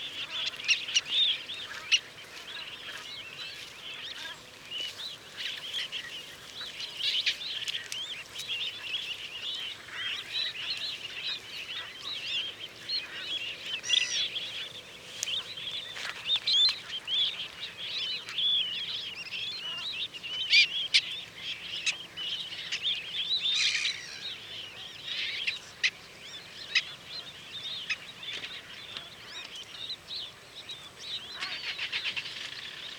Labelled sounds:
Black-tailed Godwit (Limosa limosa)
- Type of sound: alarm call, call
- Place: Andernos-les-Bains, Gironde, Nouvelle-Aquitaine, France
- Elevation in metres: 0
- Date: 2022-11-26 09:00